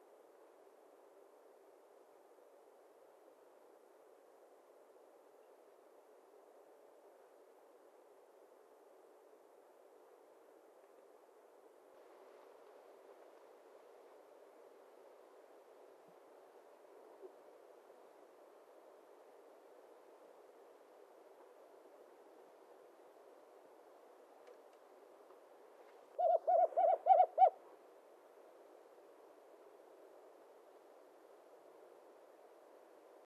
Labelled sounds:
White-throated Screech Owl (Megascops albogularis)
- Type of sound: song